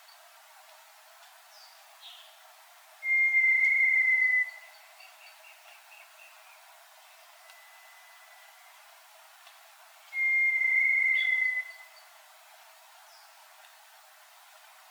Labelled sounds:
Little Tinamou (Crypturellus soui)
- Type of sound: song